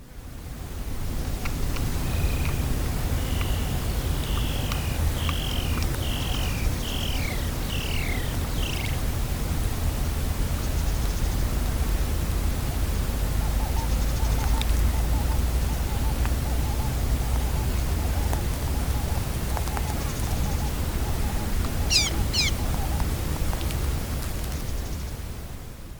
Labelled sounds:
Chestnut-bellied Starling (Lamprotornis pulcher)
- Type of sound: call, flight call
- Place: Sambisogo, Koudougou, Centre-Ouest, Burkina Faso
- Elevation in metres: 300
- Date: 2013-03-20 18:30
- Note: Soft whirring calls by 3-4 birds in flight, followed by louder call closer by (0:21). Lots of evening insects in background